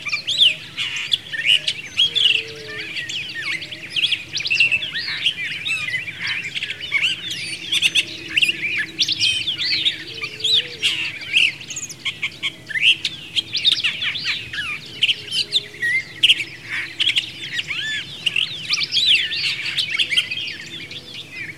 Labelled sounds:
Long-billed Thrasher (Toxostoma longirostre)
- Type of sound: song
- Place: Laguna Atascosa, TX 0 -, United States
- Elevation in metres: 50
- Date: 2000-06-11 08:00